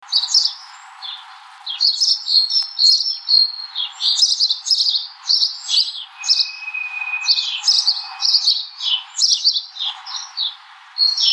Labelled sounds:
House Sparrow (Passer domesticus)
- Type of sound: call, song
- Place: Augsburg, Vogelmauer 13, Germany
- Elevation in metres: 480
- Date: 2017-05-10 09:30
- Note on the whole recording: "call juvenile-[main to hear whole recording]" -- in city habitat..recorded in my house 3rd floor ....habi:'CI1-VOMAU'